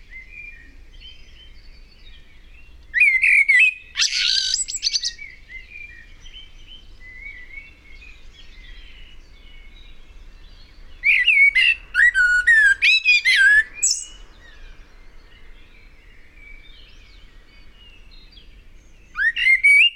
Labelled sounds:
Common Blackbird (Turdus merula)
- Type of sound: song